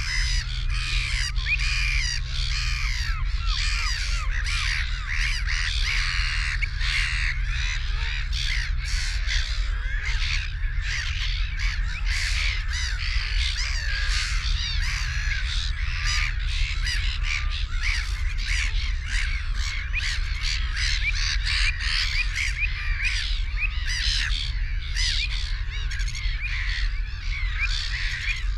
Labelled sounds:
Black-headed Gull (Chroicocephalus ridibundus)